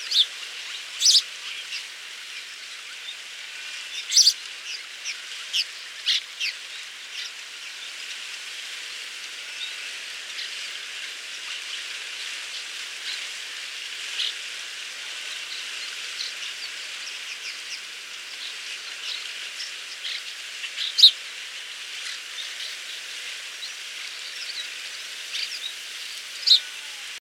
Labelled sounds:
American Cliff Swallow (Petrochelidon pyrrhonota)
- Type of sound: flight call